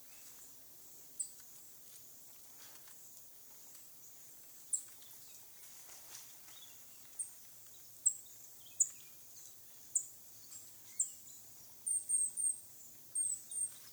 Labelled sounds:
Tufted Titmouse (Baeolophus bicolor)
- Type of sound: call